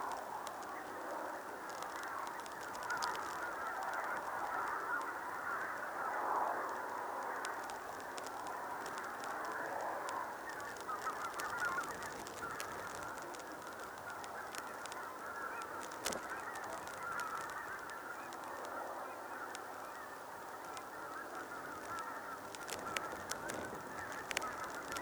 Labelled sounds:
Greater White-fronted Goose (Anser albifrons)
- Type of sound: nocturnal flight call